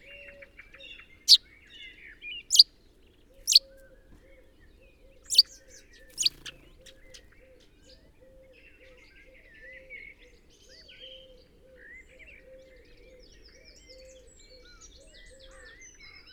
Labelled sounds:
Eurasian Tree Sparrow (Passer montanus)